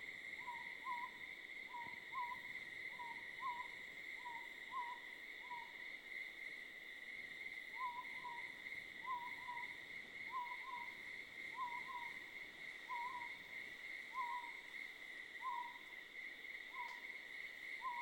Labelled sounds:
Sao Tome Scops Owl (Otus hartlaubi)